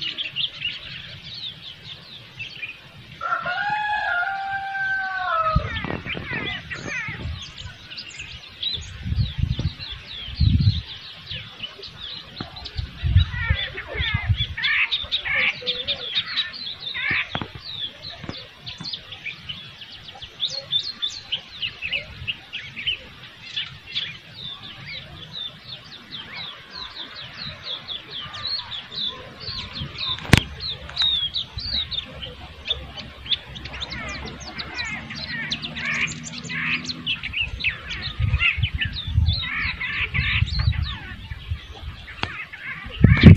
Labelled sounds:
Pale White-eye (Zosterops flavilateralis)